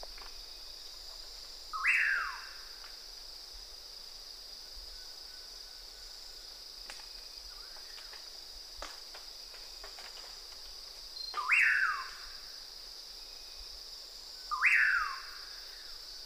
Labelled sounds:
Pauraque (Nyctidromus albicollis)